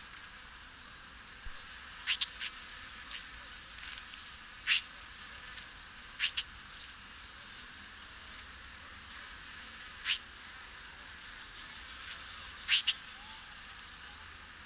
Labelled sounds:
Boucard's Wren (Campylorhynchus jocosus)